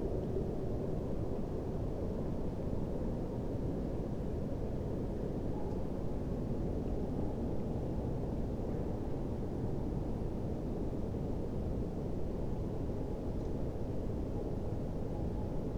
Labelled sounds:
Ural Owl (Strix uralensis)
- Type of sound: song